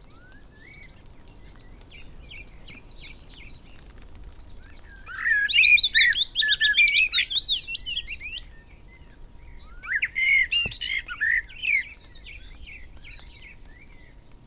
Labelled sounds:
Common Blackbird (Turdus merula)
- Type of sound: song